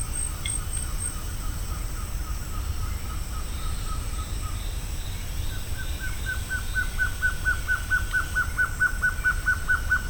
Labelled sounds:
Gartered Trogon (Trogon caligatus)
- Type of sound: song